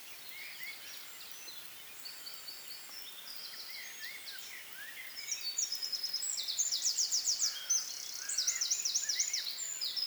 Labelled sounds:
Eurasian Wren (Troglodytes troglodytes)
- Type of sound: song